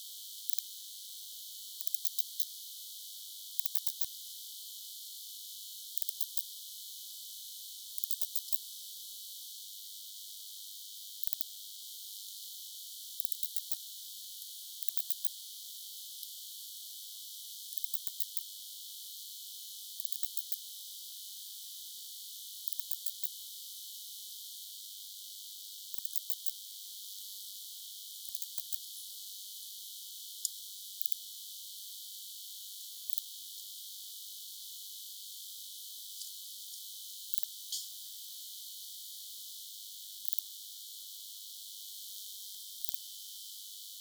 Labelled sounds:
Dodecanese Bright Bush-cricket (Poecilimon deplanatus)
- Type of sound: calling song